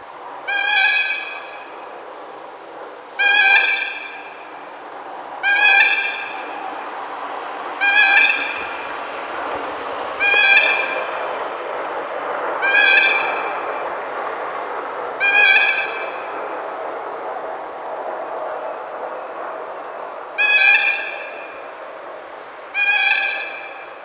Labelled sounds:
Eurasian Coot (Fulica atra)
- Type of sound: call